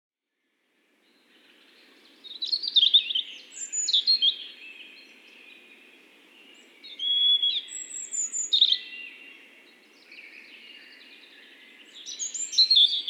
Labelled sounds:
European Robin (Erithacus rubecula)
- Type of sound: song
- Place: Ludvika Municipality, Dalarna County, Sweden
- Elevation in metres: 320
- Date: 2022-05-28 03:00